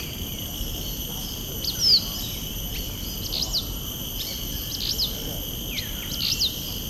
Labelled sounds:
Pacific Swallow (Hirundo tahitica)
- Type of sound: song
- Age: adult
- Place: Singapore
- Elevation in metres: 0
- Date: 2021-05-09 10:30